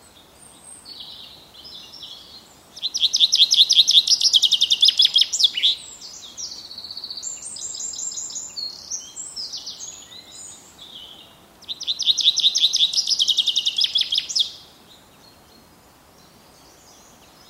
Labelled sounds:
Common Chaffinch (Fringilla coelebs)
- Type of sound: song